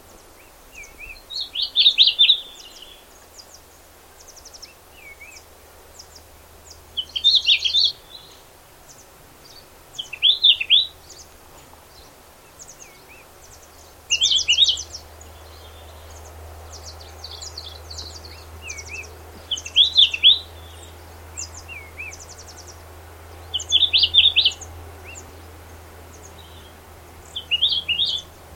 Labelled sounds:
Bianchi's Warbler (Phylloscopus valentini)
- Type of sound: song
- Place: Balang Shan Pass, Sichuan, China
- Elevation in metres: 4500
- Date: 2015-06-06 16:00